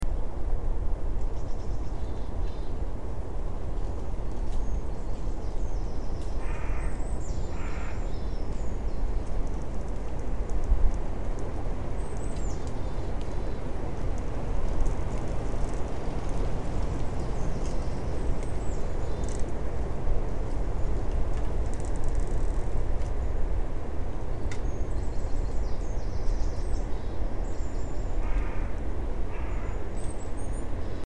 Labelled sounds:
Willow Tit (Poecile montanus)
- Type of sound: call
- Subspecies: kleinschmidti
- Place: Bagmere Nature Reserve, Cheshire, United Kingdom
- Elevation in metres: 70
- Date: 2018-02-28 14:00
- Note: Lot of wind noise